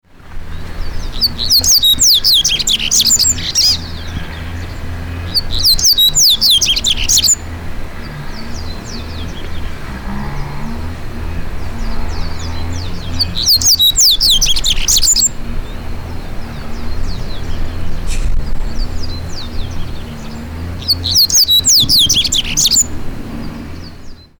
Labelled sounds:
Double-collared Seedeater (Sporophila caerulescens)
- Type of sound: song
- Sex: male
- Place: Santo Antonio do Pinhal, São Paulo State, Brazil
- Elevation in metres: 1300
- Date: 2004-01-06 08:00